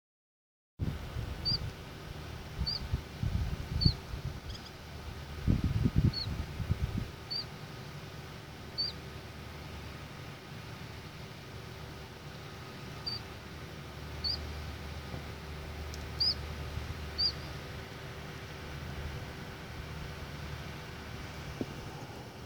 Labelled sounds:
Common Chiffchaff (Phylloscopus collybita)
- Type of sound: call
- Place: Acheleia, Paphos, Cyprus
- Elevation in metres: 20
- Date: 2014-12-17 11:30
- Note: The recording was made on a Samsung Galaxy smartphone. The bird was very busy feeding below 2 metres, in a row of casuarina evergreen trees during a warm (20oC) winter's day. This is the most commonly heard Common Chiffchaff contact call heard in Cyprus in winter - probably subspecies abietinus, although some have suggested brevirostris. Siberian Chiffchaff is ruled out, but can be a pitfall as the sad 'tristis' peeping call is very similar to several other races occurring in the Middle East in winter